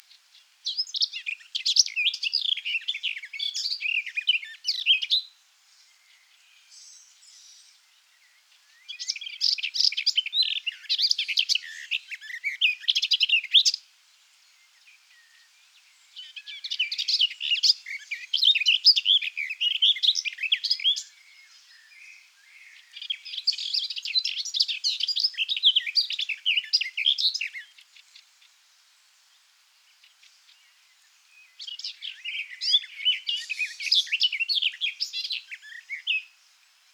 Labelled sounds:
Garden Warbler (Sylvia borin)
- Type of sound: song
- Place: Hersfeld-Rotenburg (near Wildeck), Kassel, Hessen, Germany
- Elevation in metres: 220
- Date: 2022-05-31 15:00
- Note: maybe Whitethroat S. communis?